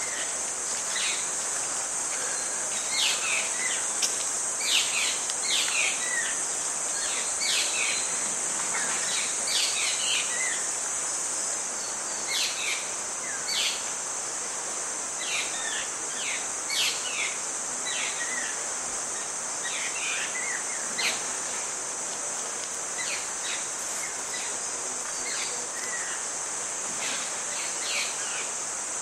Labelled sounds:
Orange-billed Babbler (Argya rufescens)
- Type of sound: call
- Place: Sinharaja Forest Reserve, Sri Lanka
- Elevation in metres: 650
- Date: 2014-12-17 07:30